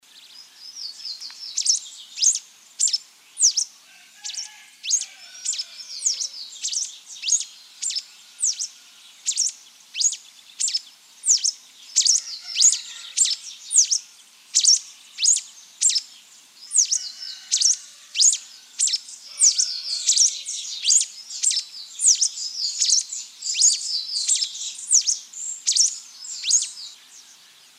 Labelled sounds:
Black-capped Warbling Finch (Microspingus melanoleucus)